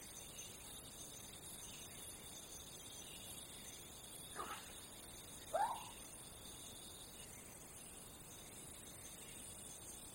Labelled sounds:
Sunda Scops Owl (Otus lempiji)